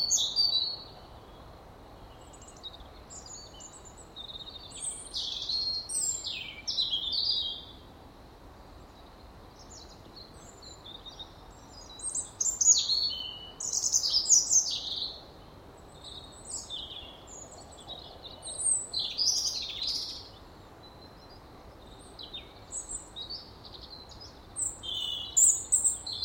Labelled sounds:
European Robin (Erithacus rubecula)
- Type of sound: song